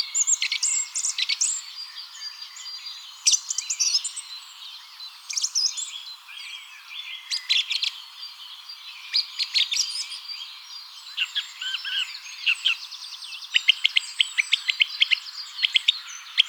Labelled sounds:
Song Thrush (Turdus philomelos)
- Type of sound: song